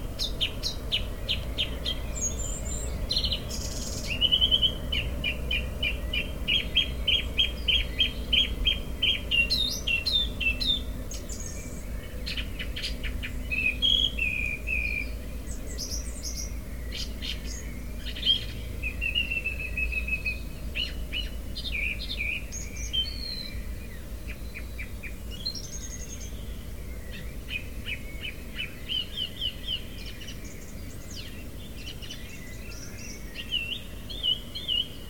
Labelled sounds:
Song Thrush (Turdus philomelos)
- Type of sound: song